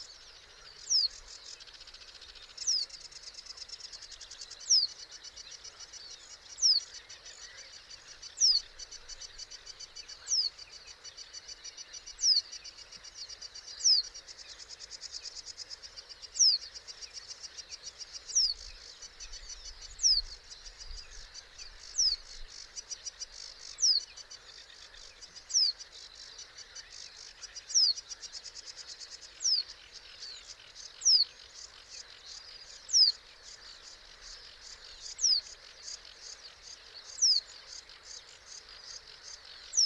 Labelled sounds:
Common Reed Bunting (Emberiza schoeniclus)
- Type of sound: call